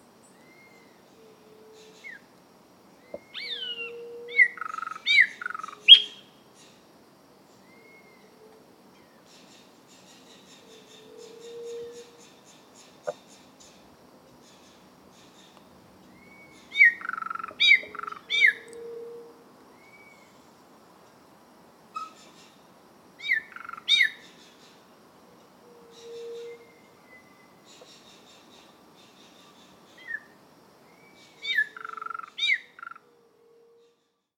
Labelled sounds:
Blue Mockingbird (Melanotis caerulescens)
- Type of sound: song